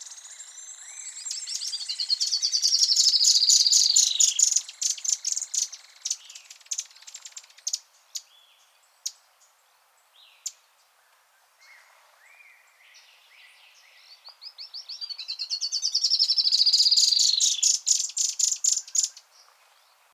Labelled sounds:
Pale-legged Warbler (Myiothlypis signata)